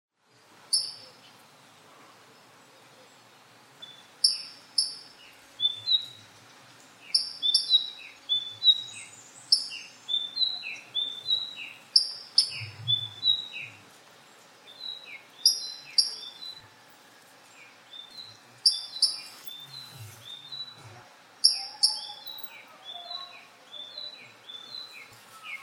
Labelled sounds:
Green Malkoha (Ceuthmochares australis)
- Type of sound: call
- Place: Bishangari, Lake Langano, Ethiopia
- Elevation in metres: 1610
- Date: 2011-02-18 09:30
- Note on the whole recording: Same bird as XC83685. We used some playback but I'm not sure if the bird was really responding to that, and it was already vocalizing spontaneously. Bird also seen. The sound is much softer than we expected